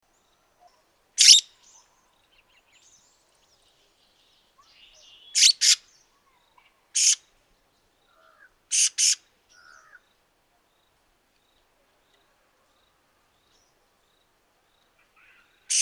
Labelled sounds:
Black-winged Lovebird (Agapornis taranta)
- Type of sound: call
- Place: Simbo Resort, Lake Langano, Ethiopia
- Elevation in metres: 1600
- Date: 2014-12-27 17:00
- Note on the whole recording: calls from a pair of birds perched in a small tree in dense scrub at the base of a tall cliff